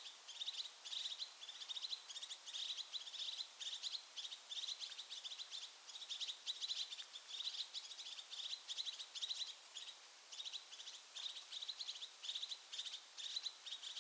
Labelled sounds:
European Crested Tit (Lophophanes cristatus)
- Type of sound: call